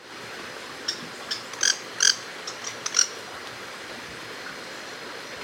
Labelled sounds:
Black-and-white Tody-Flycatcher (Poecilotriccus capitalis)
- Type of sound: call
- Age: adult
- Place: Waqanki Lodge, Peru
- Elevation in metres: 1000
- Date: 2022-11-12 07:30